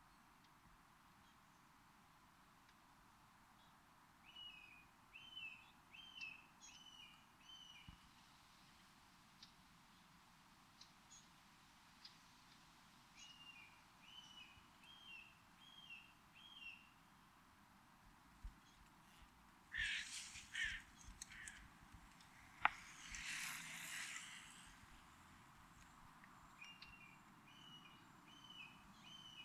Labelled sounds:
Common Buzzard (Buteo buteo)
- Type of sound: begging call